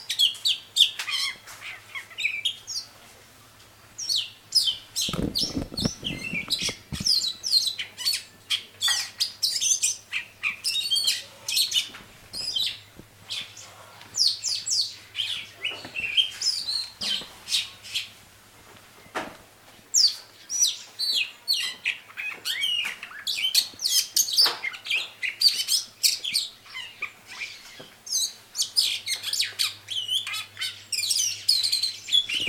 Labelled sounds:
Mocking Cliff Chat (Thamnolaea cinnamomeiventris)
- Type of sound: song